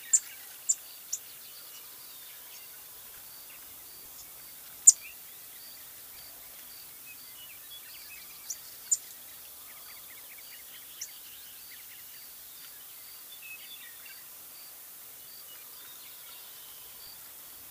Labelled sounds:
Wilson's Warbler (Cardellina pusilla)
- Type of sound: call